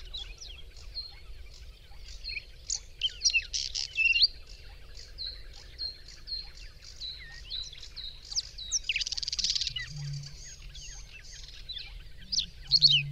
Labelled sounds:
Whinchat (Saxicola rubetra)
- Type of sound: song